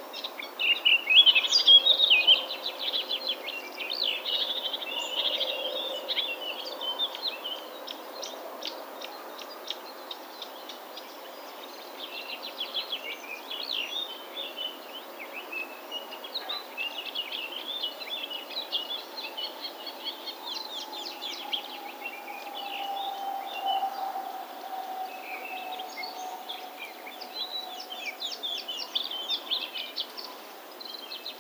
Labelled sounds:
Marsh Warbler (Acrocephalus palustris)